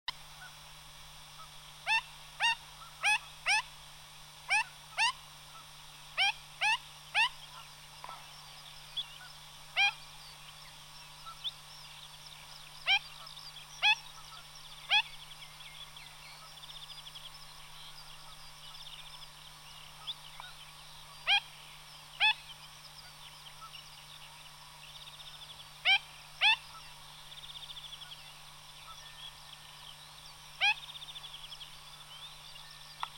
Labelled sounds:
Black Stilt (Himantopus novaezelandiae)
- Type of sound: call
- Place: on flats between Lake Tekapo and Lake Alexandrina (western shore), New Zealand
- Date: 2000-12-13 09:00